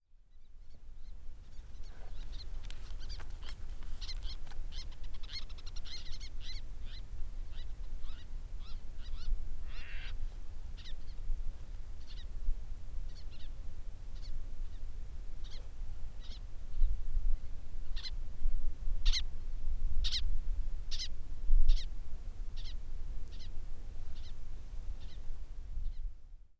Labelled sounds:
Saunders's Tern (Sternula saundersi)
- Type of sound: flight call
- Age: adult
- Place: Sharma, Duba, Tabuk Province, Saudi Arabia
- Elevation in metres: 0
- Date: 2023-03-22 09:30
- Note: Location given is not the exact location where the recording was made, but the general area is correct. Birds calling as flying around and past along beach; not certain if same individual features at start and end as multiple birds (c10) in area. Snarl at 0:10 is Caspian Tern